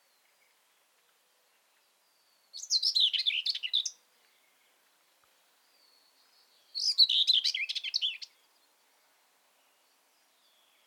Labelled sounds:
Common Whitethroat (Curruca communis)
- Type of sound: song